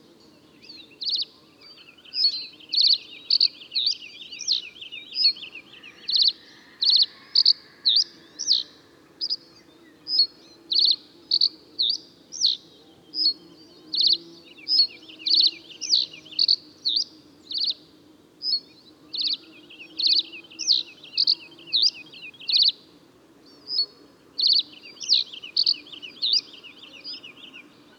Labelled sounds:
Common Reed Bunting (Emberiza schoeniclus)
- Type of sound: song
- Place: Kuusamo, Koillismaa, Northern Ostrobothnia, Finland
- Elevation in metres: 260
- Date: 2008-06-05 06:54